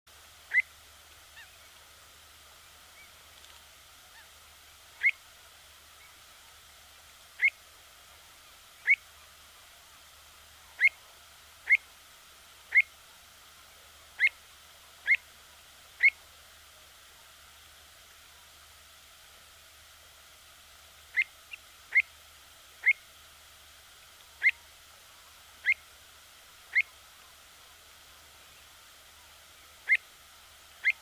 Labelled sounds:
Pied Avocet (Recurvirostra avosetta)
- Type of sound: call
- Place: salinas de bonanza, sanlúcar de barrameda, cádiz, andalucía, Spain
- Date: 2016-08-07
- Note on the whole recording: Grabación tomada con audiotrampeo en un cristalizador de salinas